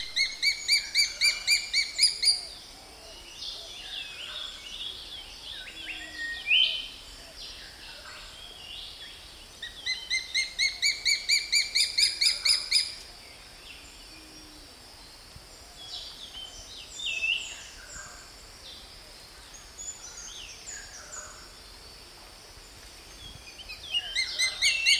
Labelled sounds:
Brown Goshawk (Accipiter fasciatus)
- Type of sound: song
- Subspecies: hellmayri
- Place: Lakawahi area, southern peninsula, Romang Island, Indonesia
- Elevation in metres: 300
- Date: 2010-10-13 08:00